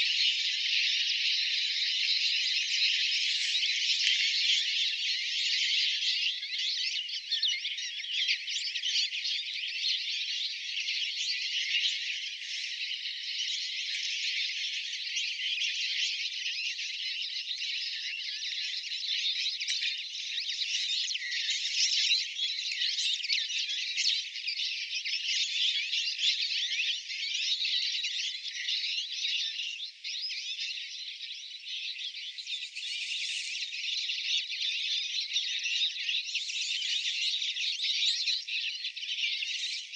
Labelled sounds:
Twite (Linaria flavirostris)